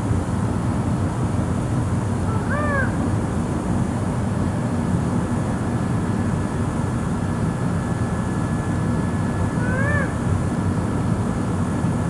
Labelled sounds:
Great Horned Owl (Bubo virginianus)
- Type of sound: nocturnal flight call